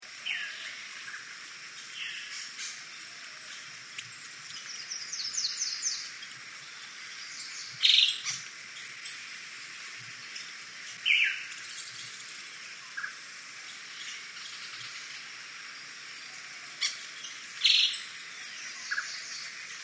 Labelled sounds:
Speckled Hummingbird (Adelomyia melanogenys)
- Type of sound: Song
- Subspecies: inornata
- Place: Old road Cochabamba - Villa Tunari; Carrasco NP, Cochabamba, Bolivia
- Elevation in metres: 450
- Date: 1997-10-03
- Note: Certainty: 90%. At 1350 m